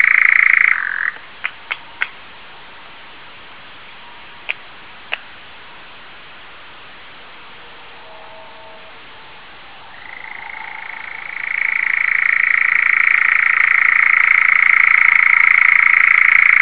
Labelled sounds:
European Nightjar (Caprimulgus europaeus)
- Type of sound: song